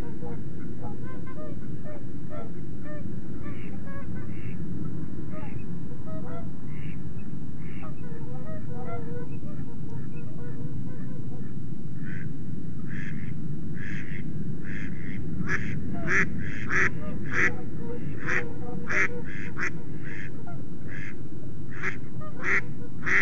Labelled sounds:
Mallard (Anas platyrhynchos)
- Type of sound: call